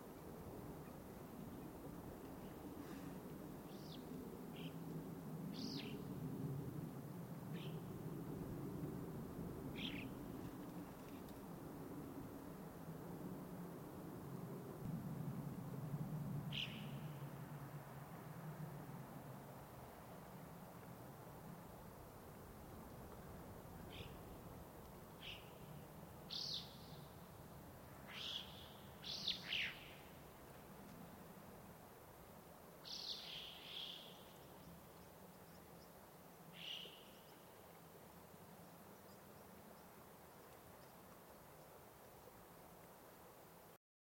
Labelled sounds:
Alpine Chough (Pyrrhocorax graculus)
- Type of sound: flight call